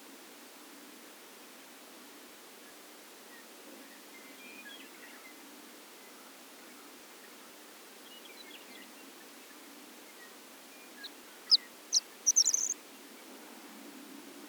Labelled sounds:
Horned Lark (Eremophila alpestris)
- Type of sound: song